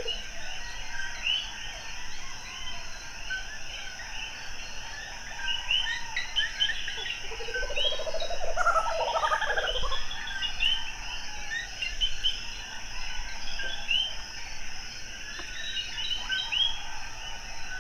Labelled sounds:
Puerto Rican Owl (Gymnasio nudipes)
- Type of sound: song